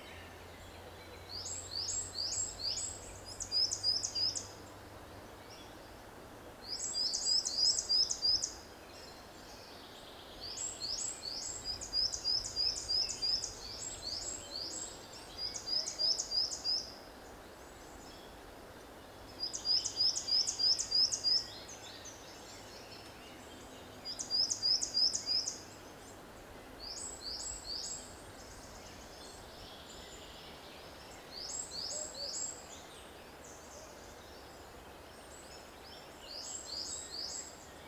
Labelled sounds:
Coal Tit (Periparus ater)
- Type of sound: song